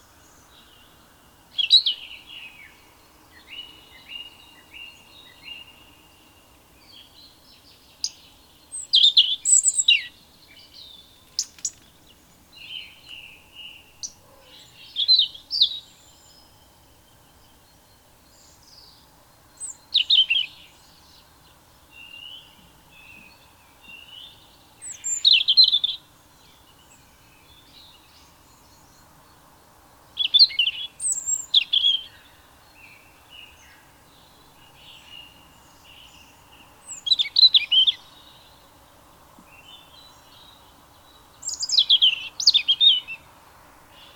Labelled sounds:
European Robin (Erithacus rubecula)
- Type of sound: song